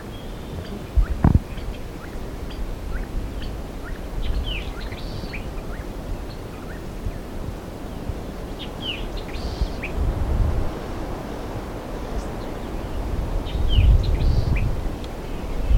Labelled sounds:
White-eyed Vireo (Vireo griseus)
- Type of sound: song